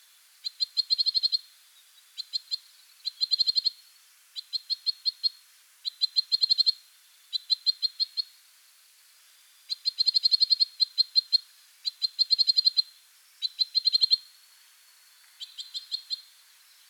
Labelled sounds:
Two-barred Crossbill (Loxia leucoptera)
- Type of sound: call